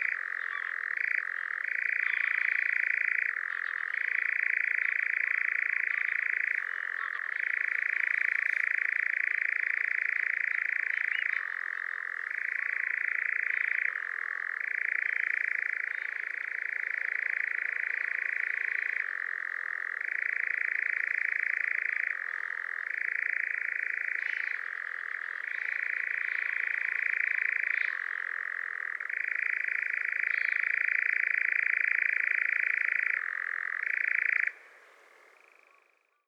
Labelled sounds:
European Nightjar (Caprimulgus europaeus)
- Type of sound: song